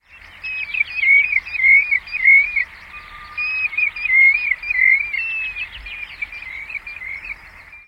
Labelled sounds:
European Golden Plover (Pluvialis apricaria)
- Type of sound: song
- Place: Lapinjärvi, Laukaa, Central Finland, Finland
- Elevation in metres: 90
- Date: 2009-05-01 07:00